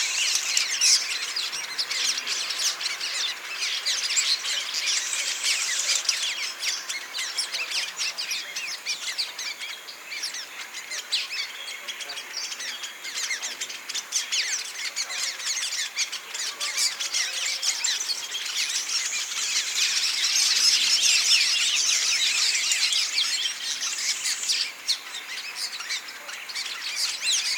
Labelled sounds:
Vieillot's Black Weaver (Ploceus nigerrimus)